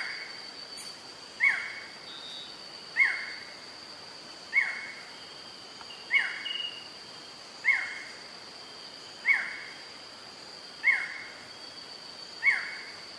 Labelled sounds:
Barred Forest Falcon (Micrastur ruficollis)
- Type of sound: song